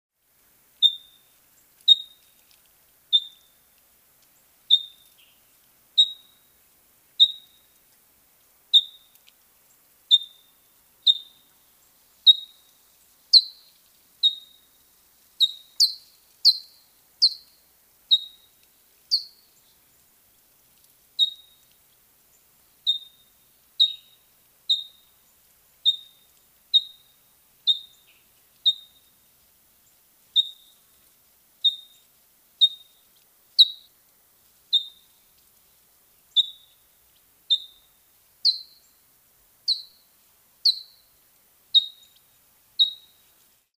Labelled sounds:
Abert's Towhee (Melozone aberti)
- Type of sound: call
- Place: Patagonia Lake SP, Santa Cruz County, Arizona, United States
- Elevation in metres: 1200
- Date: 2016-12-27 10:38